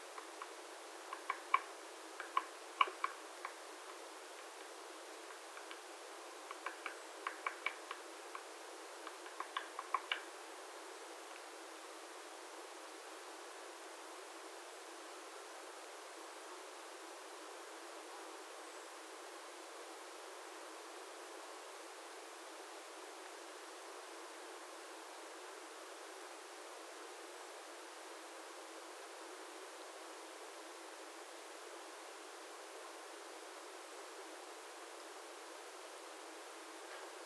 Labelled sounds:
Great Spotted Woodpecker (Dendrocopos major)